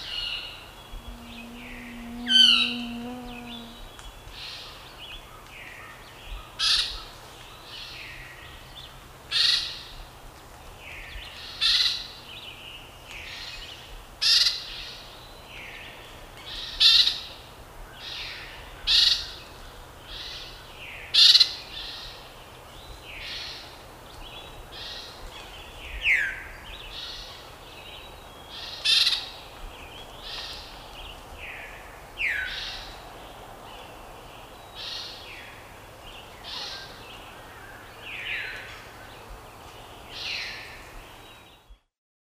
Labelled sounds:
Veery (Catharus fuscescens)
- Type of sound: call